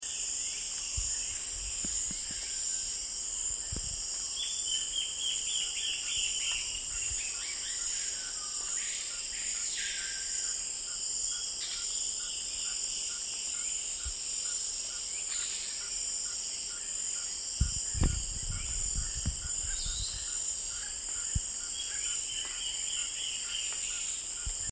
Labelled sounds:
Black-faced Antbird (Myrmoborus myotherinus)
- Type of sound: song
- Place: San Lorenzo (pipeline track), Loreto, Peru
- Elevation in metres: 150
- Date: 2013-06-10